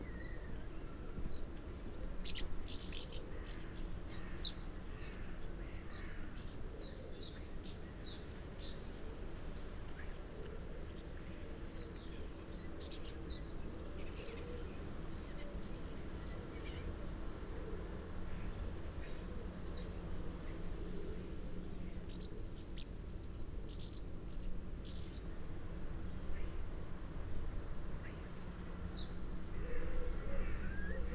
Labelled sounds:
Common House Martin (Delichon urbicum)
- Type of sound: call, flight call
- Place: Ryedale District, (near Helperthorpe), North Yorkshire, England, United Kingdom
- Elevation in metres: 80
- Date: 2020-09-04 08:45